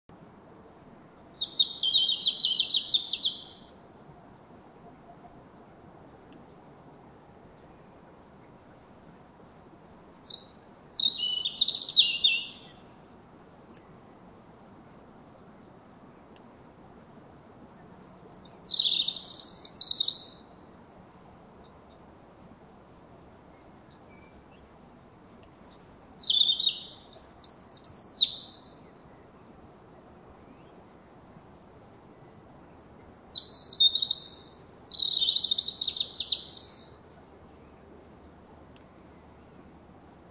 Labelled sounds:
European Robin (Erithacus rubecula)
- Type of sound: song
- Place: Königs Wusterhausen, Tiergarten (near Königs Wusterhausen), Brandenburg, Germany
- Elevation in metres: 40
- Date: 2015-02-28 06:10